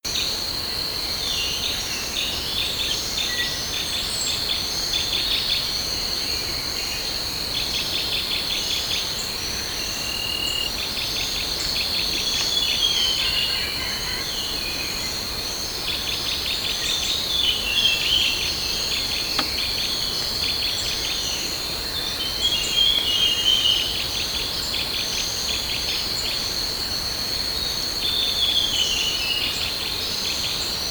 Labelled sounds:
Bar-throated Apalis (Apalis thoracica)
- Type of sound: song
- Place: Nyumbanitu, Udzungwa Mts, Iringa Region, Tanzania
- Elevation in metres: 1720
- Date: 1992-03-23 06:50
- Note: Apologies for the noisy and species rich recording which makes it difficult for the untrained ear to "find" the bird. Listen for the harsh chatter (around 2.5 to 4K) - it is rather constant throughout the recording